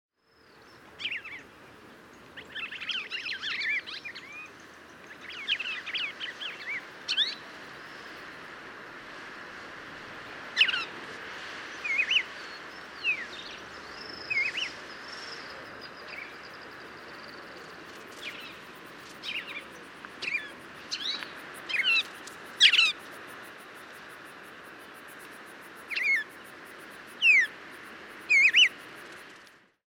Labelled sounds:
Red-crested Cardinal (Paroaria coronata)
- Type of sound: song
- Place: Taco Pozo, Chaco, Argentina
- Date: 2013-10-22 09:00